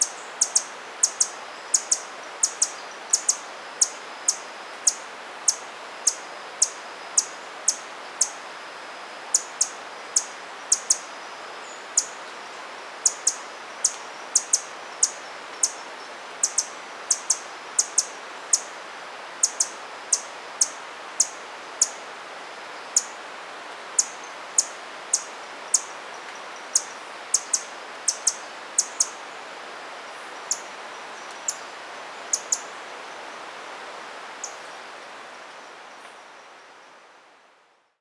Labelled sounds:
Brown Inca (Coeligena wilsoni)